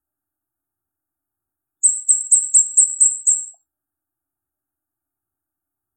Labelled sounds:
Orange-bellied Flowerpecker (Dicaeum trigonostigma)
- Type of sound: call
- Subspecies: cinereigulare
- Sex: male
- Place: Mambajao, Camiguin, Northern Mindanao, Philippines
- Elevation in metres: 300
- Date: 2016-08-11 16:30